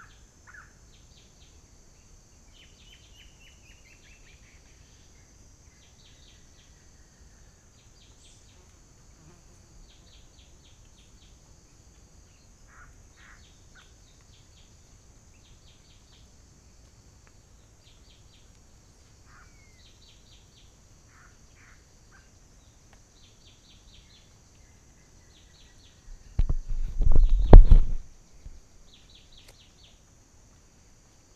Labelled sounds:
Grey Antbird (Cercomacra cinerascens)
- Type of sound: song